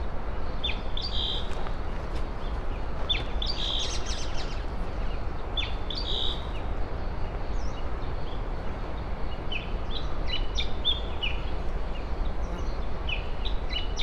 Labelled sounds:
Black Bulbul (Hypsipetes leucocephalus)
- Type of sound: song
- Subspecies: leucocephalus
- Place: Dongzhai Nature Reserve, Henan Province, China
- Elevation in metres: 180
- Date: 2017-04-30 11:00